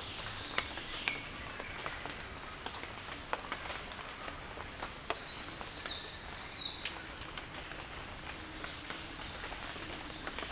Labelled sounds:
Pale-billed Sicklebill (Drepanornis bruijnii)
- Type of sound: song